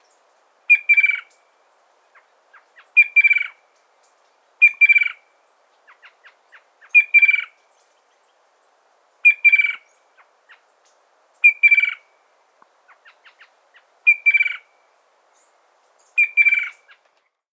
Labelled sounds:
Equatorial Antpitta (Grallaria saturata)
- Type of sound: song
- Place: Boquerón de la Línea, Límite Quindío - Tolima, Colombia
- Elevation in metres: 3500
- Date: 2020-08-08 13:30
- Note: same as XC581696